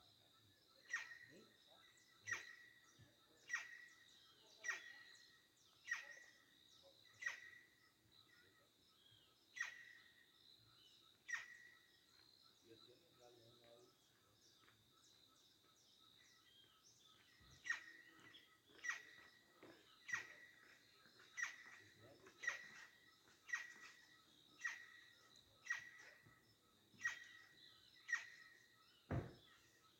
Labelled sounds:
Scarlet-throated Tanager (Compsothraupis loricata)
- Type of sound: call
- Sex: male
- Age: adult
- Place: Parque Estadual de Terra Ronca, Brazil
- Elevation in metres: 650
- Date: 2023-05-10 05:30